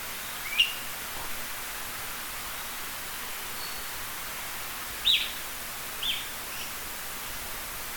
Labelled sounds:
Lesser Antillean Flycatcher (Myiarchus oberi)
- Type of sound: call
- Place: Quilesse Forest Reserve, east of Soufriere, St. Lucia, St Lucia
- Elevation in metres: 300
- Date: 1994-04-24